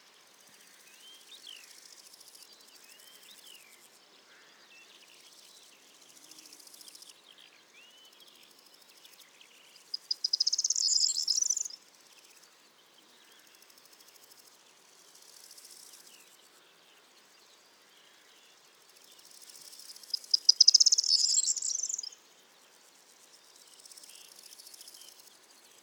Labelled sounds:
Corn Bunting (Emberiza calandra)
- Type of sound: song